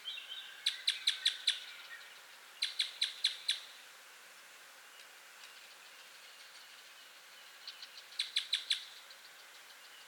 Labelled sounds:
Grey-headed Kingfisher (Halcyon leucocephala)
- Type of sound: call